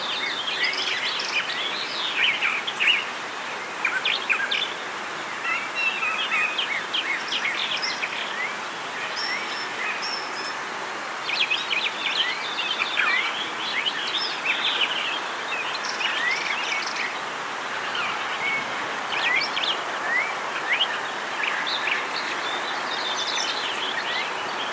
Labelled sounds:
Brown Thrasher (Toxostoma rufum)
- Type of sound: song
- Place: Green Township (near Cincinnati), Hamilton County, Ohio, United States
- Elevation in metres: 260
- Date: 2023-04-05 09:13